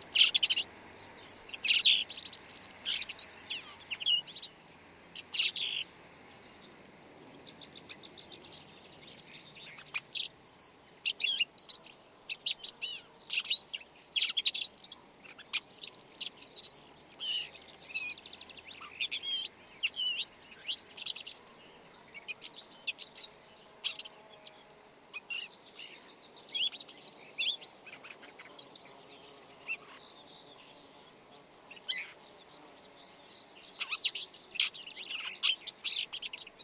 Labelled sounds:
Red-backed Shrike (Lanius collurio)